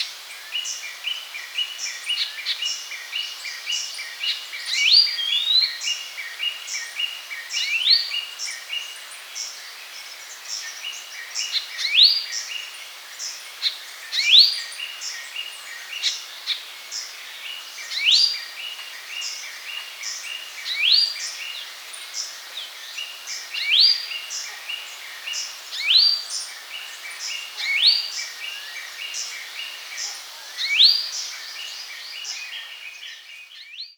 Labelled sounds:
Yellow-throated Leafbird (Chloropsis palawanensis)